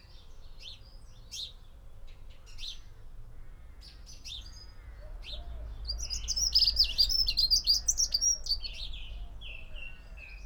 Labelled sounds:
Dunnock (Prunella modularis)
- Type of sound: call, song
- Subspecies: occidentalis
- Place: Ryedale District (near Helperthorpe), North Yorkshire, England, United Kingdom
- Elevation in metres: 80
- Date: 2023-02-06 08:08